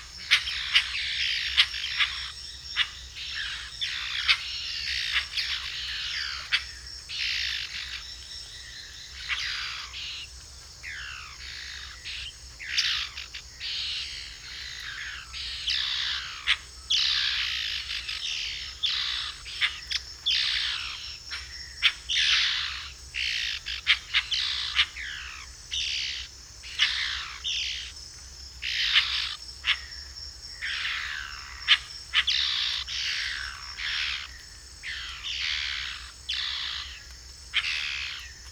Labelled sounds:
White-plumed Antbird (Pithys albifrons)
- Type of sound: call